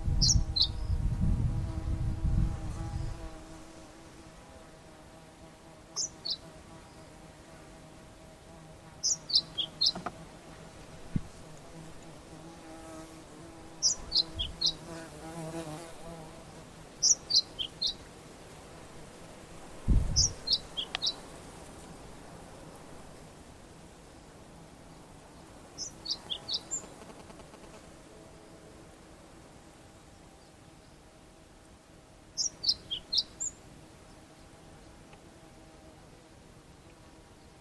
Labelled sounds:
Short-winged Cisticola (Cisticola brachypterus)
- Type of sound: song